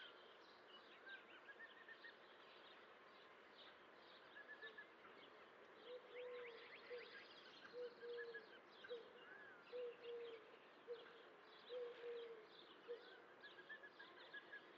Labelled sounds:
Eurasian Collared Dove (Streptopelia decaocto)